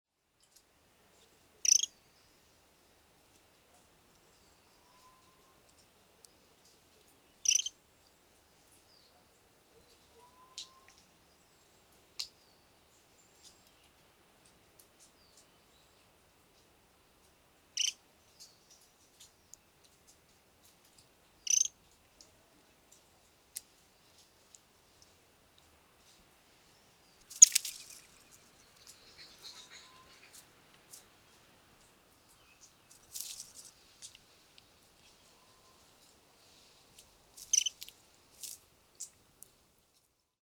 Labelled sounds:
Rufous Sibia (Heterophasia capistrata)
- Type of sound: call
- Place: Cloud's End, Uttarakhand, India
- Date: 2019-04-18 5:54